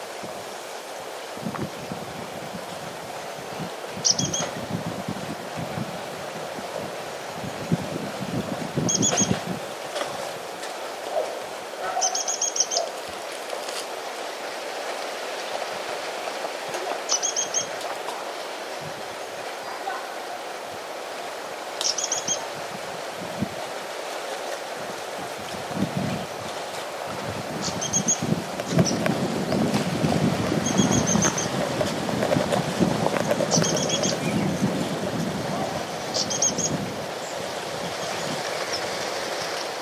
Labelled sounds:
Grey-breasted Prinia (Prinia hodgsonii)
- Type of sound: call
- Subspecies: hodgsonii
- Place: Sinhagad valley, Pune, Maharashtra, India
- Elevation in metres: 750
- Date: 2011-01-28 09:36